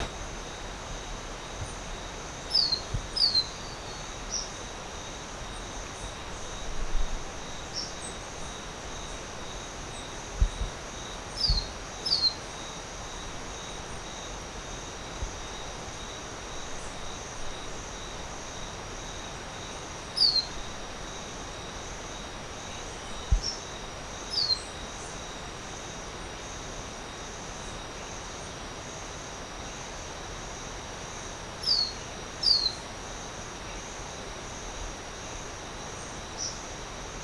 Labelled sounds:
Lemon-browed Flycatcher (Conopias cinchoneti)
- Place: PNN Tatamá - Cerro Montezuma, Colombia
- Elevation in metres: 1300
- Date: 2023-06-16 11:00